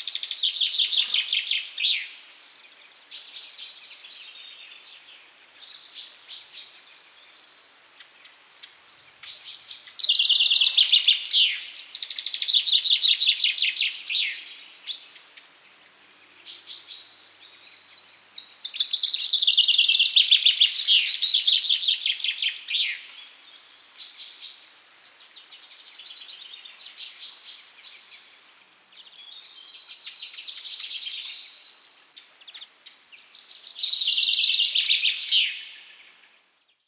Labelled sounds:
Common Chaffinch (Fringilla coelebs)